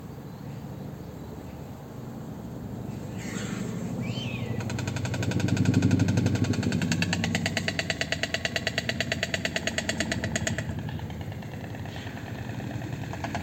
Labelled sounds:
White Stork (Ciconia ciconia)
- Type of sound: call
- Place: Soto del Real - Reserva de la biosfera Cuencas altas de los ríos Manzanares, Lozoya y Guadarrama, Spain
- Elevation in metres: 900
- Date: 2020-02-12 13:35